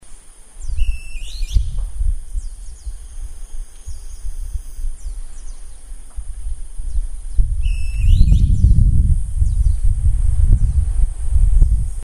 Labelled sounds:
Brown-eared Bulbul (Hypsipetes amaurotis)
- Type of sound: call
- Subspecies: nagamichii
- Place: Lanyu Township, Taitung County, Taiwan Province, Taiwan
- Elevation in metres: 60
- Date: 2015-04-14 11:06